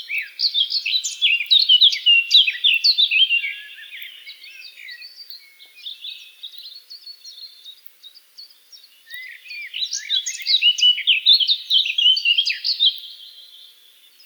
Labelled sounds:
Eurasian Blackcap (Sylvia atricapilla)